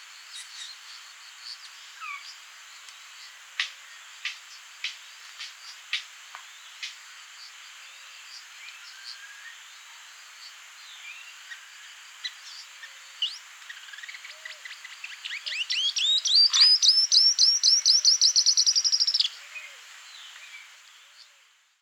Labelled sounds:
Pale-headed Jacamar (Brachygalba goeringi)
- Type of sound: song